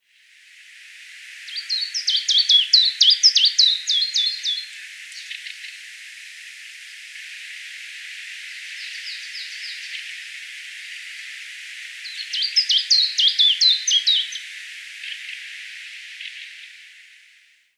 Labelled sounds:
Common Chiffchaff (Phylloscopus collybita)
- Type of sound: song
- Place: Staupshaugen, Levanger, Nord-Trøndelag, Norway
- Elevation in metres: 20
- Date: 2015-06-07 12:00
- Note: Unnormal song